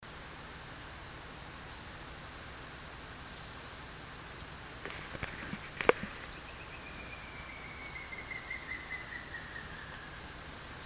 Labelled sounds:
Ivory-billed Woodcreeper (Xiphorhynchus flavigaster)
- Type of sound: song
- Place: Río Santiago Nature Resort, Masica, Atlántida, Honduras
- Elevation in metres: 160
- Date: 2015-10-21 16:00